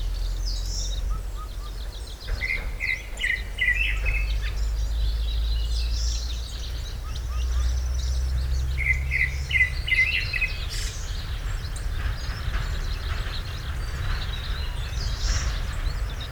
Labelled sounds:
Grey-backed Thrush (Turdus hortulorum)
- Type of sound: song